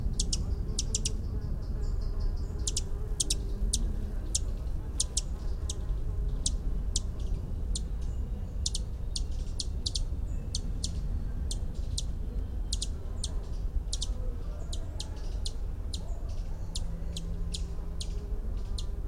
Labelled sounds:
White-eared Hummingbird (Basilinna leucotis)
- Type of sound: flight call
- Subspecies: leucotis
- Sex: male
- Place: Mex DF entrance Desierto de los Leones, Mexico
- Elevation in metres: 2900
- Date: 2015-11-12 08:00